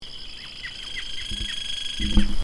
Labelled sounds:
Golden-olive Woodpecker (Colaptes rubiginosus)
- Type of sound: song
- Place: Andes, Heliconia, Antioquia, Colombia
- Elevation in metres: 1900
- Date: 2017-07-02 06:00